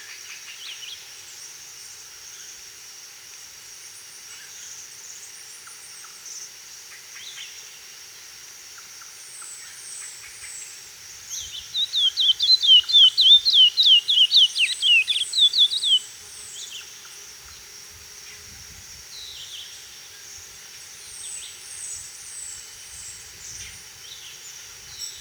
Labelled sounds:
Chestnut-bellied Seed Finch (Sporophila angolensis)
- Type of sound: song